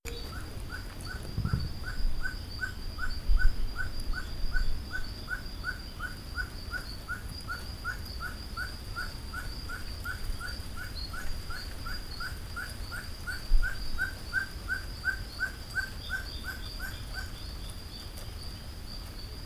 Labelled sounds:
Blue-throated Toucanet (Aulacorhynchus caeruleogularis)
- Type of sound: song
- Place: Cerro Chucanti, Darien Province, Panama
- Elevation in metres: 900
- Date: 2018-03-30 15:42